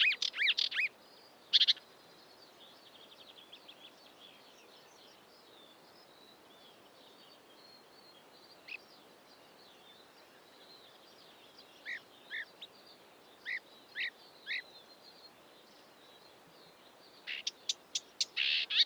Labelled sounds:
Marsh Warbler (Acrocephalus palustris)